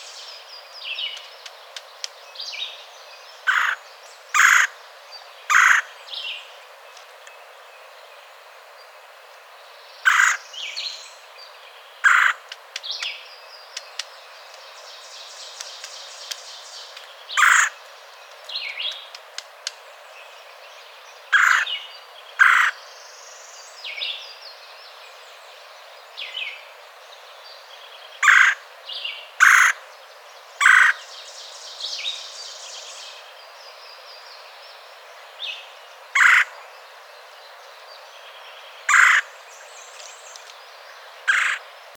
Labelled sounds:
Red-bellied Woodpecker (Melanerpes carolinus)
- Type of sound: call